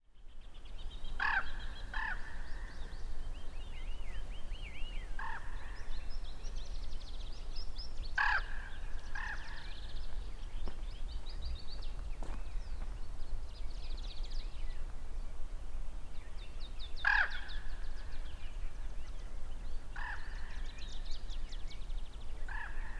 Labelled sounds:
Fan-tailed Raven (Corvus rhipidurus)
- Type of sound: flight call
- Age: adult
- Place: Al Wahdah Woods, Saudi Arabia
- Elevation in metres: 2400
- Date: 2022-03-31 07:30
- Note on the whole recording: Calls of one of two birds cicling over crags above beautiful sunny Juniper forest not long after dawn